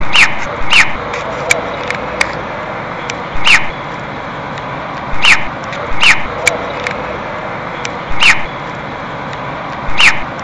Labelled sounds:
Masked Laughingthrush (Pterorhinus perspicillatus)
- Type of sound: call
- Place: Lao Cai, Vietnam
- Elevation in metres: 160
- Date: 2009-04-07 12:00